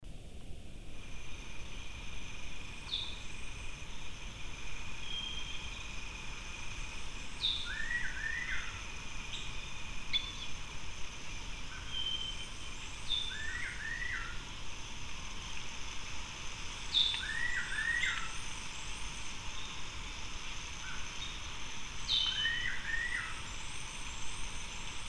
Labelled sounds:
Southern Nightingale-Wren (Microcerculus marginatus)
- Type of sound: song
- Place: Estacion La Pradera (parte alta), Municipio Don Matias, Antioquia, Colombia
- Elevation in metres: 1550
- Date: 2000-06-19 11:10
- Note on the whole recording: First two notes missing